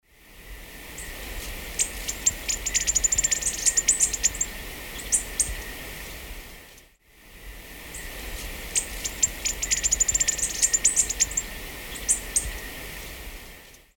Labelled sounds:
Black-backed Bush Tanager (Urothraupis stolzmanni)
- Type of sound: song
- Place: Napo: near Papallacta hot springs, Ecuador
- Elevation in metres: 3250